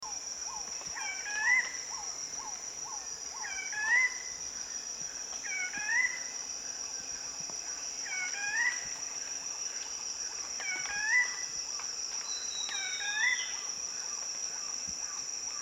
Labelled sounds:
Ruddy Foliage-gleaner (Clibanornis rubiginosus)
- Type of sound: song
- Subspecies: watkinsi
- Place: Rio Chandless - Parque Estadual Chandless, Manoel Urbano - Acre, Brazil
- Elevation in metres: 180
- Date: 2019-05-07 07:30